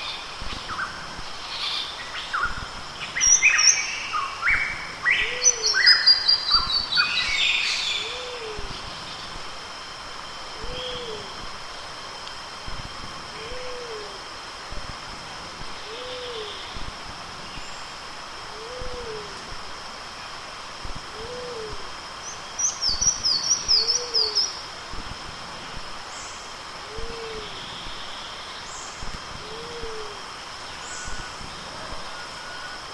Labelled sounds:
Yellow-bellied Longbill (Toxorhamphus novaeguineae)
- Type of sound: song
- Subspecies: novaeguineae
- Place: Dabra, Southern Mamberamo basin, Papua, Indonesia
- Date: 2000-09-04 10:25